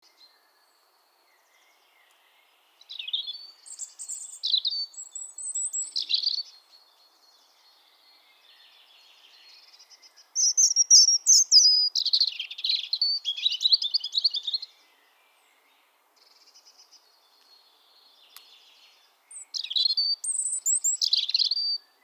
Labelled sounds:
European Robin (Erithacus rubecula)
- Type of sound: song
- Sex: male
- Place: Lesches-en-Diois, Drome, Rhone-Alpes, France
- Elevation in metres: 950
- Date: 2013-04-28 09:00